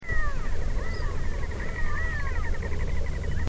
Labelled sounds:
Redhead (Aythya americana)
- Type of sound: call
- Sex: male
- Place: Kenmare, ND, United States
- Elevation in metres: 600
- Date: 2007-05-26